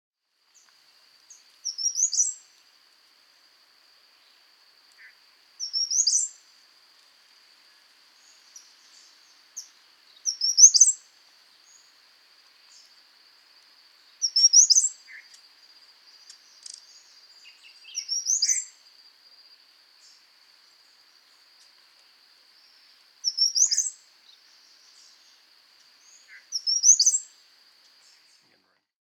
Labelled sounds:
Isthmian Wren (Cantorchilus elutus)
- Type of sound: song, short song
- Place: Volcán lakes area, Panama
- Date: 2015-03-01 9:00